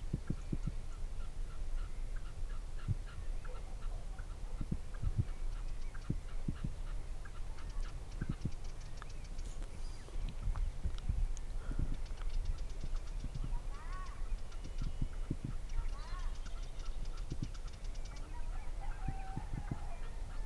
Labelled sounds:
Red-legged Partridge (Alectoris rufa)
- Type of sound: song